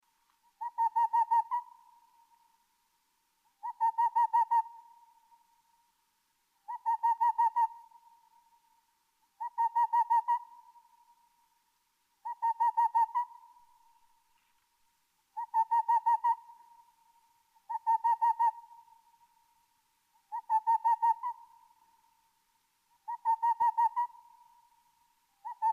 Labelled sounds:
Boreal Owl (Aegolius funereus)
- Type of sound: song
- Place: Yremossen, Hjo, Västergötland, Sweden
- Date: 2007-06-03